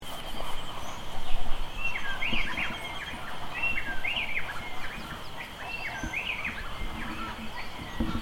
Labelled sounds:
Whiskered Wren (Pheugopedius mystacalis)
- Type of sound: song
- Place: Heliconia, Antioquia, Colombia
- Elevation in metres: 1900
- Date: 2017-06-28 07:30
- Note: Im not sure if this individual corresponds to the individual recorded on XC437270, but the distance between pointas was less 100 meters, so I assume that its the same male. Heard in forest interior overgrowth. Recording distance was probably 10 meters